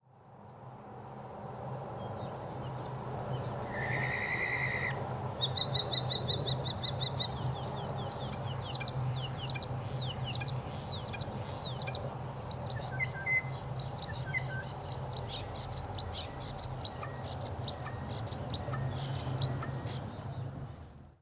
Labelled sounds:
Common Starling (Sturnus vulgaris)
- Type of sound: imitation
- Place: Villa Mattoni, TE, Italy
- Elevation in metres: 260
- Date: 2023-05-07 10:30